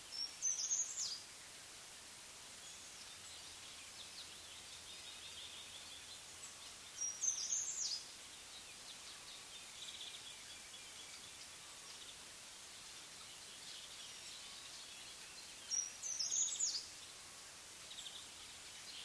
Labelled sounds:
Short-toed Treecreeper (Certhia brachydactyla)